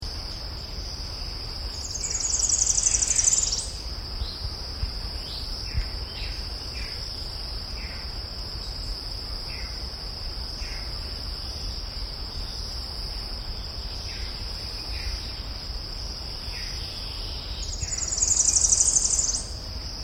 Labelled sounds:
Tropical Parula (Setophaga pitiayumi)
- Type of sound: song
- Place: Camp on east slope Cerro Bufete, Chuquisaca, Bolivia
- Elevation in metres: 1500
- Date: 1992-03-20